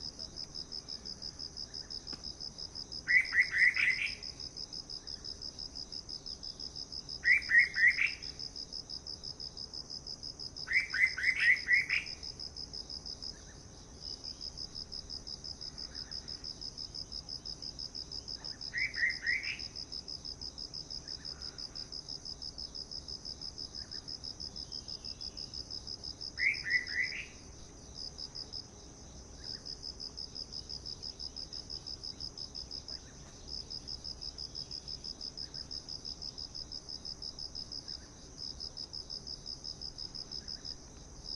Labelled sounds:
Taiwan Scimitar Babbler (Pomatorhinus musicus)
- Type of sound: song